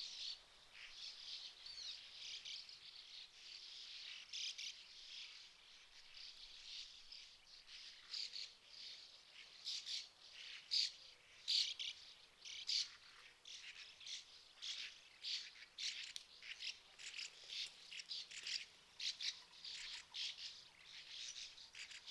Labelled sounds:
Sand Martin (Riparia riparia)
- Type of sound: call